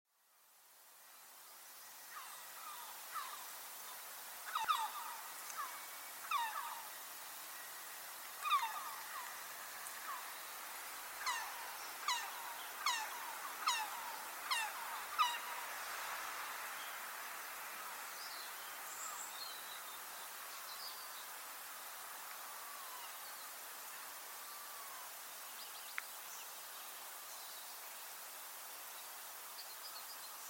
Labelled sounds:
Yellow-legged Gull (Larus michahellis)
- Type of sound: call, flight call
- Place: Colina do Sagrado Coração de Jesus, São Vicente (near Braga), Braga, Braga, Portugal
- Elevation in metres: 220
- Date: 2021-09-10 09:22